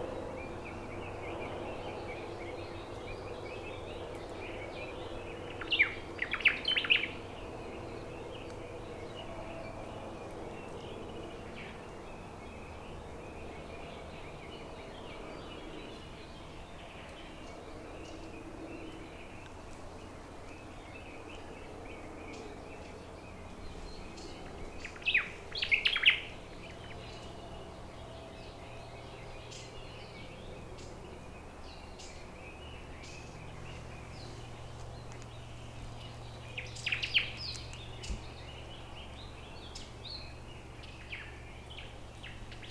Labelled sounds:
Omao (Myadestes obscurus)
- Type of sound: song